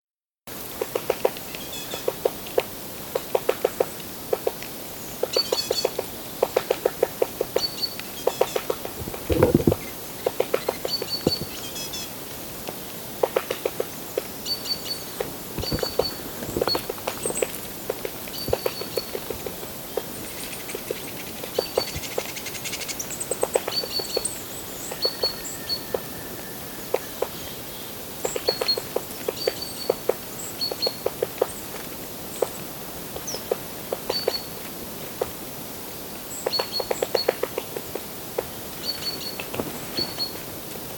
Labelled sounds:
Great Spotted Woodpecker (Dendrocopos major)
- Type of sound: drumming
- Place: eBird hotspot Skillberg, Fläckebo, Sweden
- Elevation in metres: 90
- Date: 2021-02-14 10:30
- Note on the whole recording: Recorded with my ZOOM H5 Handy Recorder. High Pass Filter applied with Audacity Great Spotted Woodpecker pecking on a tree